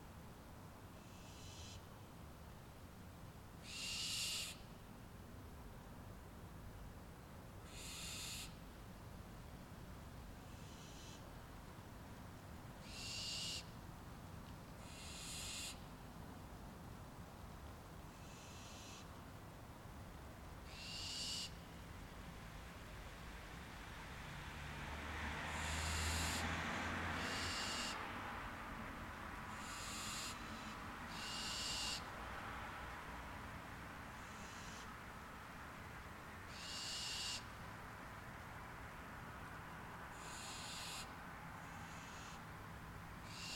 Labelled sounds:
Western Barn Owl (Tyto alba)
- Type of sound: begging call